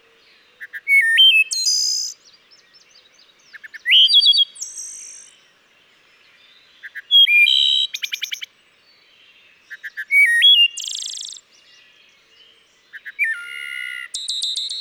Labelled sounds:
Wood Thrush (Hylocichla mustelina)
- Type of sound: dawn song